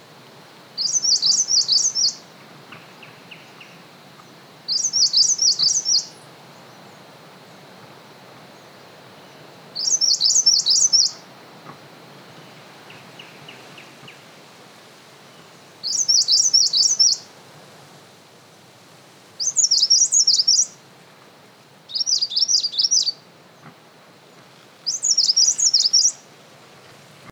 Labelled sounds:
Blyth's Leaf Warbler (Phylloscopus reguloides)